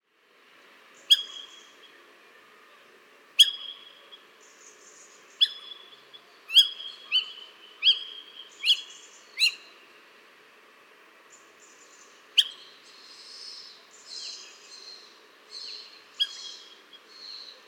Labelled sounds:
Little Owl (Athene noctua)
- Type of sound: call, nocturnal flight call
- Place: Bardanac (near Pessac), Gironde, Nouvelle-Aquitaine, France
- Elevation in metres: 30
- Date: 2021-09-24 20:30